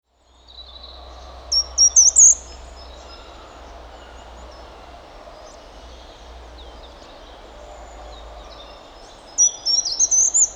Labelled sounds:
Short-toed Treecreeper (Certhia brachydactyla)
- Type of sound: song
- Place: Sisalde, Ames, A Coruña, Galicia, Spain
- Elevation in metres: 30
- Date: 2023-01-21 12:00
- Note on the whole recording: Practicing the song